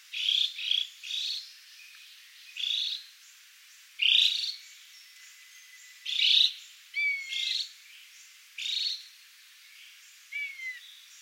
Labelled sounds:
Buff-breasted Babbler (Pellorneum tickelli)
- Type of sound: alarm call
- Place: Kaeng Krachan National Park, Panoenthung Campsite, Km 30-32, Phetchaburi, Thailand
- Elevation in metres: 950
- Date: 2015-02-02 09:00